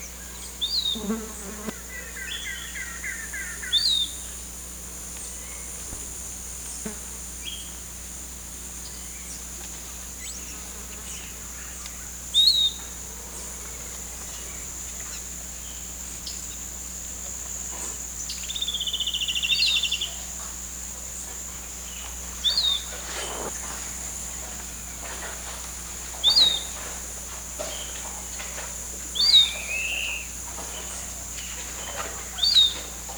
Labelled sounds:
Piratic Flycatcher (Legatus leucophaius)
- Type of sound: song
- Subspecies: leucophaius
- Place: Finca La Bretaña, Vereda Guaracuara, San Luis de Palenque, Casanare, Colombia
- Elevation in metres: 190
- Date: 2012-07-09 09:00
- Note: Bosque galeria.Reference:OHMJPLCA539